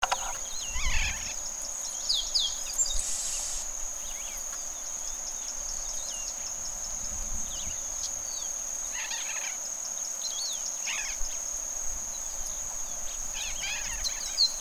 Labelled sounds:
Blue-winged Macaw (Primolius maracana)
- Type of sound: flight call
- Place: Montanha, Espírito Santo, Brazil
- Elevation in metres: 190
- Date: 2018-02-27 15:00
- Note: FCF2416 - Fonoteca Casa da Floresta